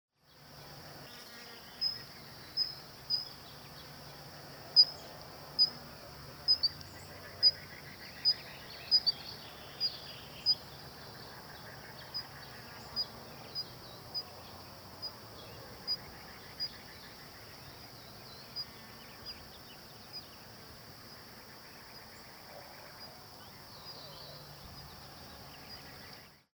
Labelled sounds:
Lawrence's Goldfinch (Spinus lawrencei)
- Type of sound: call, flight call
- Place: Tamarisk Grove, Anza Borrego SP, San Diego County, California, United States
- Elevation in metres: 440
- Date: 2013-03-15 07:49
- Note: it called and then flew away calling more